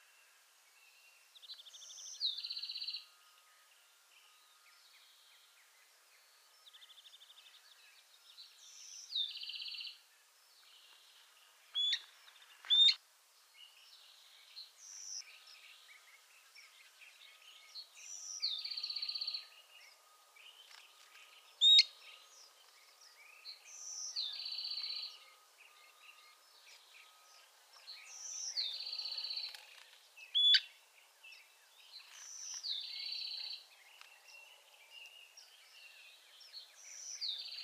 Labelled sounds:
Northern Beardless Tyrannulet (Camptostoma imberbe)
- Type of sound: call